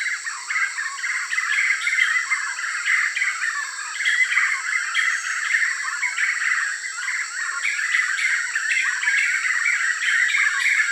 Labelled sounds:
Black-fronted Nunbird (Monasa nigrifrons)
- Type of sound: song